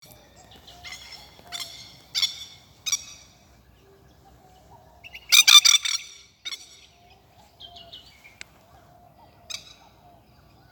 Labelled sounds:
Masked Lapwing (Vanellus miles)
- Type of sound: alarm call
- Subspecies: miles
- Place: Nightcliff, Darwin Municipality, Northern Territory, Australia
- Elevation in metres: 10
- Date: 2021-08-28 07:59